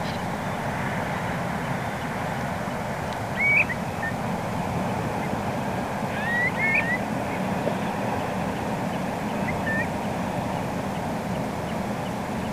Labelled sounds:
Common Ringed Plover (Charadrius hiaticula)
- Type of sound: nocturnal flight call